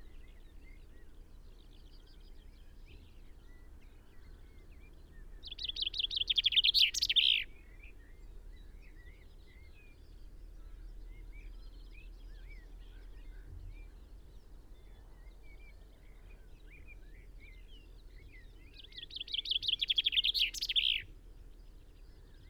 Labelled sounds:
Common Chaffinch (Fringilla coelebs)
- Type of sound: song